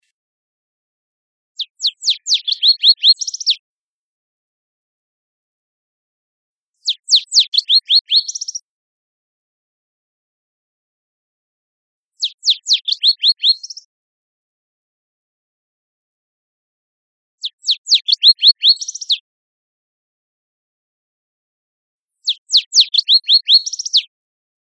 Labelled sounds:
Striped Pipit (Anthus lineiventris)
- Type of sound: song
- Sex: male
- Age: adult
- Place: Ellison AH, City of Tshwane Metropolitan Municipality, Gauteng, South Africa
- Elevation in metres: 1300
- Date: 2016-09-18 07:30